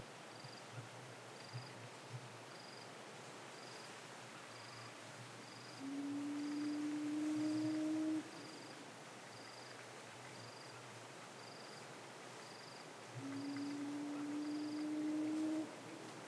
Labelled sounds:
Rufous-vented Ground Cuckoo (Neomorphus geoffroyi)
- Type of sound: song
- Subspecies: amazonicus
- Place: Parnarama, Maranhão, Brazil
- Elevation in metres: 130
- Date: 2023-11-19 15:30